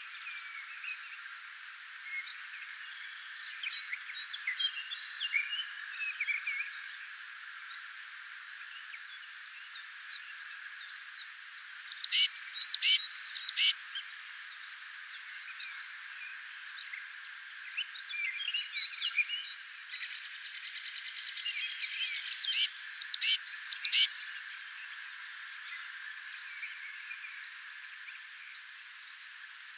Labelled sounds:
Great Tit (Parus major)
- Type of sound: call